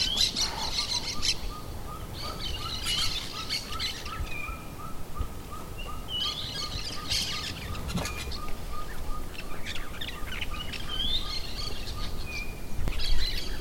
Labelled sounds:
Ferruginous Pygmy Owl (Glaucidium brasilianum)
- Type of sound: song
- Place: Aparta hotel el Oasis, Taganga, Santa Marta, Magdalena, Colombia
- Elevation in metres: 70
- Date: 2017-01-05 09:00
- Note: Probably same individual as XC389192, but the recording was done at 300 meters from this recording. Also on forest edge of dry forest. Recording distance was 20 meters. Cut was amplified ( 4 db)